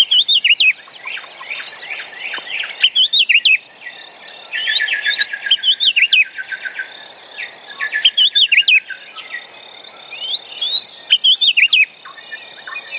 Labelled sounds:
Russet-capped Tesia (Tesia everetti)
- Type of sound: song